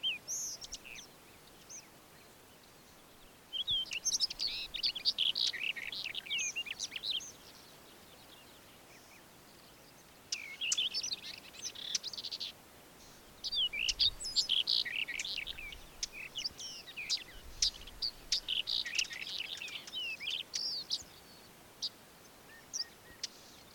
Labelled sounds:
Rufous-tailed Scrub Robin (Cercotrichas galactotes)
- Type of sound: song